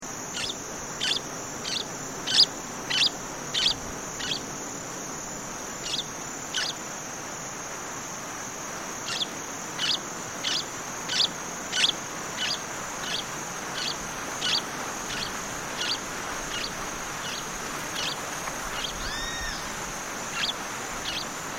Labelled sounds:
Blue-headed Parrot (Pionus menstruus)
- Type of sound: flight call
- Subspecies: menstruus
- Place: Florida, Noel Kempff Mercado NP, Santa Cruz, Bolivia
- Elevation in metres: 200
- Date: 1993-04-22 8:00